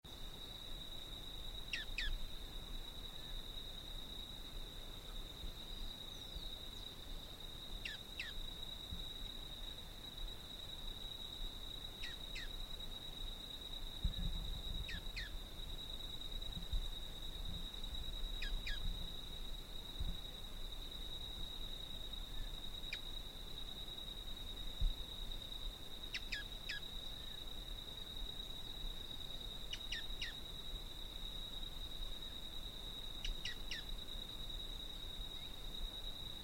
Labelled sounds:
Pearly-vented Tody-Tyrant (Hemitriccus margaritaceiventer)
- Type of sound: call
- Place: Nor Yungas, La Paz Department, Bolivia
- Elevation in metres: 1296
- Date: 2011-11-06 7:15
- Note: I think maybe Mecocerculus leucophrys